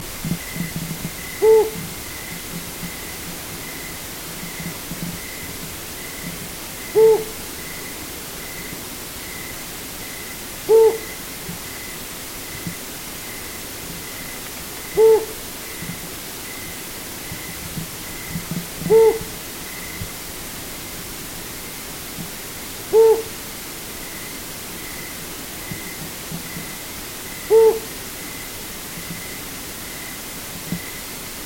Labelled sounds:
Flammulated Owl (Psiloscops flammeolus)
- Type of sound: call
- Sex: male
- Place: Islip Saddle, San Gabriel Mountains, Los Angeles County, California, United States
- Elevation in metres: 2000
- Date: 2017-07-14 22:27
- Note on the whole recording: Male territorial sounds recorded in a forest dominated by white fir and Jeffrey pine between Islip Saddle and Cortelyou Spring. There are also some sugar pines in the area. Equipment: Sony PCM-M10 recorder, Sennheiser ME62 microphone, and a Telinga 22 inch parabola. Edits to the file: normalized to -3 dB. Some trimming